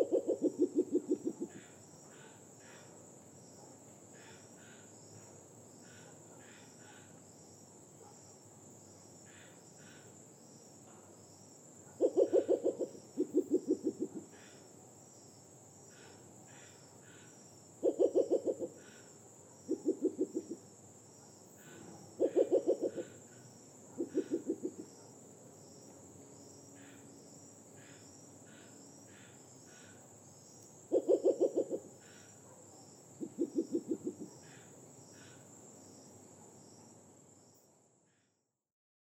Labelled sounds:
Spectacled Owl (Pulsatrix perspicillata)
- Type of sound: song